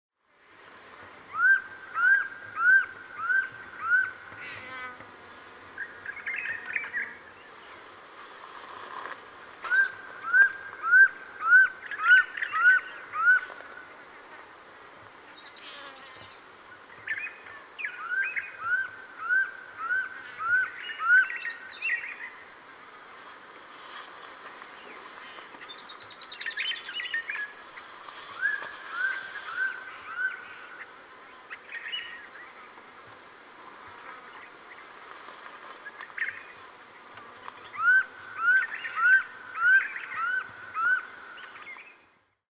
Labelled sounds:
Common Scimitarbill (Rhinopomastus cyanomelas)